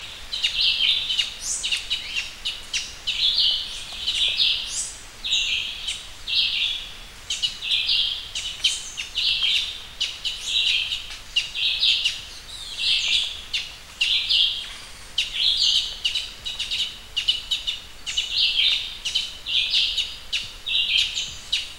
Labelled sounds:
Brazilian Tanager (Ramphocelus bresilia)
- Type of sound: call
- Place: Crasto forest, Sergipe, Brazil
- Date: 2004-02-03 10:30
- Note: ID certainty 100%. (Archiv. tape 306 side B track 4 seq. B)